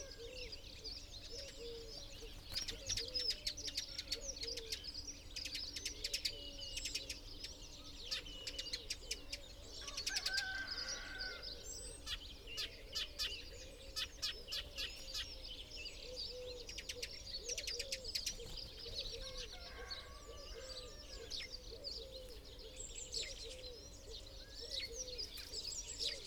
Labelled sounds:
Eurasian Tree Sparrow (Passer montanus)
- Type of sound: call
- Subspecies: montanus
- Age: adult
- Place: Ryedale District, (near Helperthorpe), North Yorkshire, England, United Kingdom
- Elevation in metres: 80
- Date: 2021-02-21 07:21
- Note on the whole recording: Tree sparrow call ... dpa 4060s clipped to twigs to Zoom H5 ... taken from extended recording ... background noise